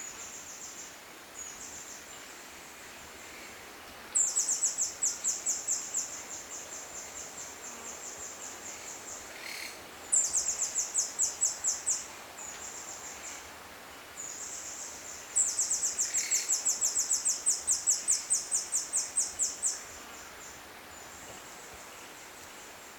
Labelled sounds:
White-chinned Sapphire (Chlorestes cyanus)
- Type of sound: song